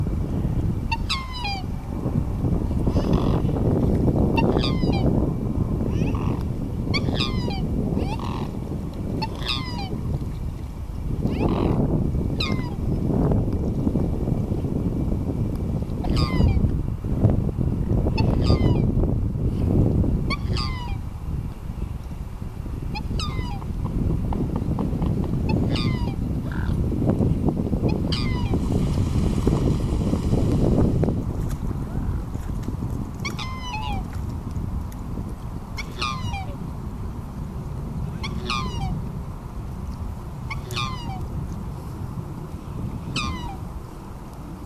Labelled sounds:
Black Swan (Cygnus atratus)
- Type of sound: call
- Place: Rhine, Märkter Stau, Germany
- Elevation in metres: 240
- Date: 2015-09-15 11:00